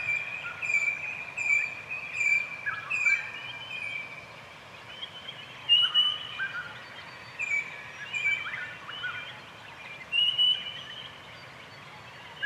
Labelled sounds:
Noisy Miner (Manorina melanocephala)
- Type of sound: dawn song